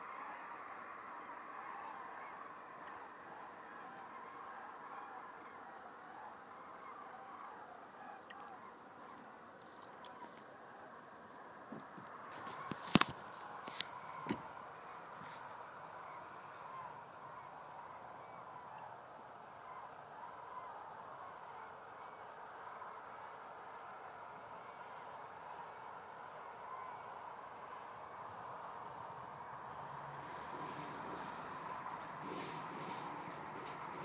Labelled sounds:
Common Crane (Grus grus)